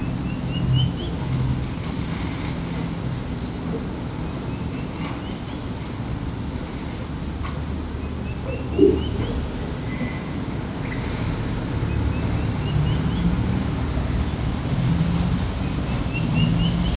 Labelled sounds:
Square-tailed Drongo-Cuckoo (Surniculus lugubris)
- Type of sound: song
- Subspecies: brachyurus
- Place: Stapok area of Batu Kawa, Bahagian Kuching, Sarawak, Malaysia
- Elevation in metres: 20
- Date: 2018-11-11 10:28
- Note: Not a clear recording due to the bird being distant, probably an estimation of three streets away from where I was standing. recording was unmodified, no filtration, except for the volume which was turned up